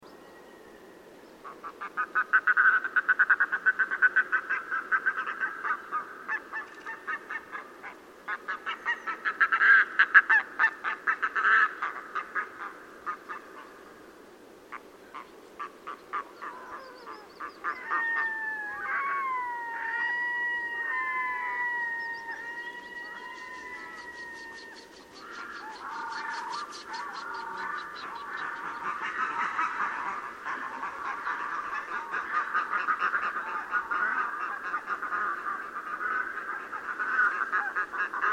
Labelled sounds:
Red-throated Loon (Gavia stellata)
- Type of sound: flight call
- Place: Knuthöjdmossen, Hällefors Närke, Sweden
- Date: 2010-07-19 05:00
- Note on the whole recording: in background territorial call and song from other pairs